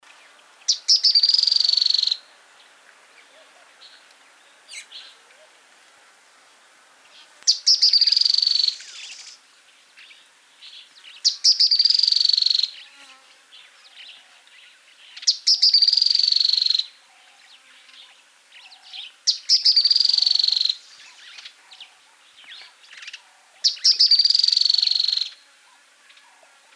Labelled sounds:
Namaqua Warbler (Phragmacia substriata)
- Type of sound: song
- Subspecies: substriata
- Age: adult
- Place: 70km S of Calvinia on Route 355, Hantam Municipality, Namakwa, Northern Cape, South Africa
- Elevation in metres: 400
- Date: 2019-10-23 12:22